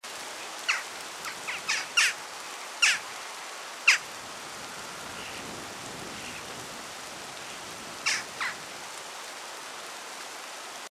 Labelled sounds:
Western Jackdaw (Coloeus monedula)
- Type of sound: call
- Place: Vale Gonçalinho, Castro Verde, Beja, Portugal
- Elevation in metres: 190
- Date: 2021-11-01 15:20
- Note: Birds gathering in huge tree near Centro Educacao